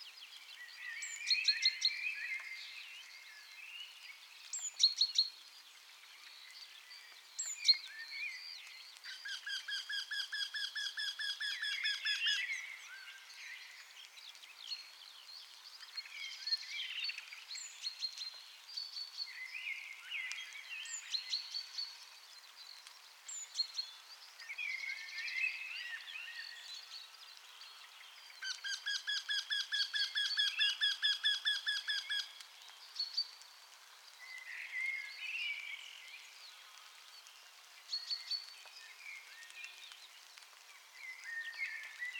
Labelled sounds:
Eurasian Wryneck (Jynx torquilla)
- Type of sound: song